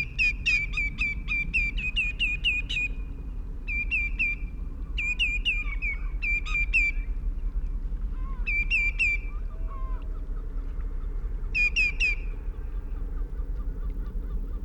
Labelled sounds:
Common Greenshank (Tringa nebularia)
- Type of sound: call